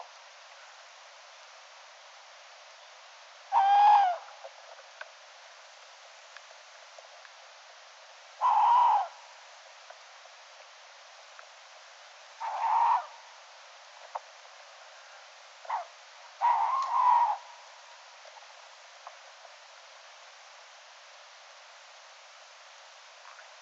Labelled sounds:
Tawny Owl (Strix aluco)
- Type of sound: call